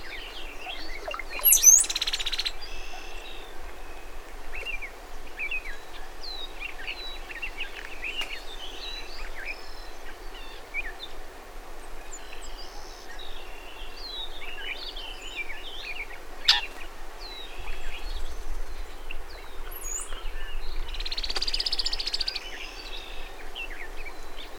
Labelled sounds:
Brown-headed Cowbird (Molothrus ater)